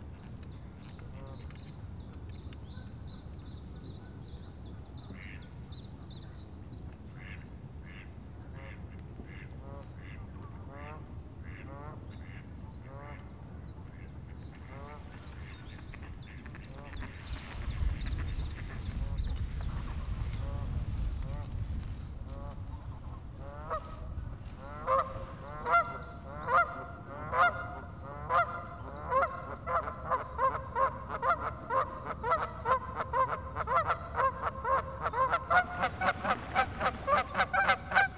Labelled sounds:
Canada Goose (Branta canadensis)
- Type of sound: call